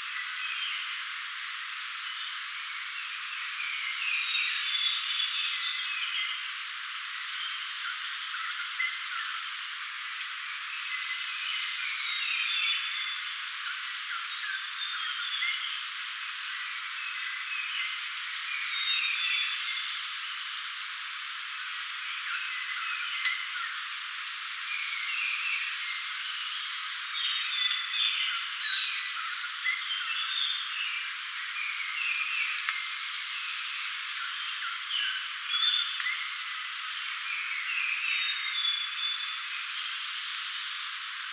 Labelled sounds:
Swynnerton's Robin (Swynnertonia swynnertoni)